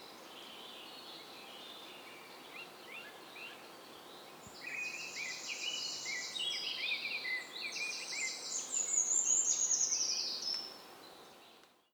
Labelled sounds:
Eurasian Treecreeper (Certhia familiaris)
- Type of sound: song